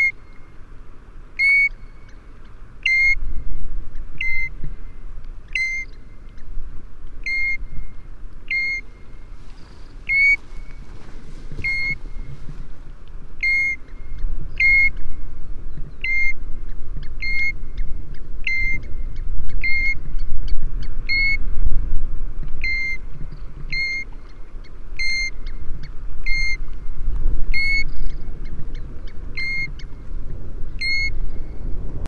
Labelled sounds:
European Golden Plover (Pluvialis apricaria)
- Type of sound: Call